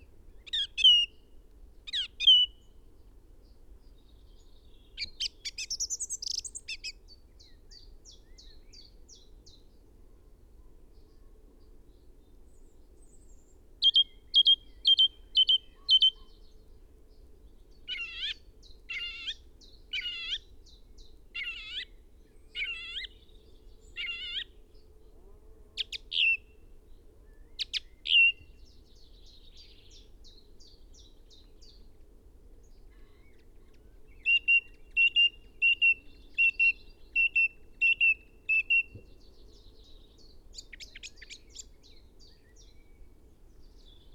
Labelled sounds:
Song Thrush (Turdus philomelos)
- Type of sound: call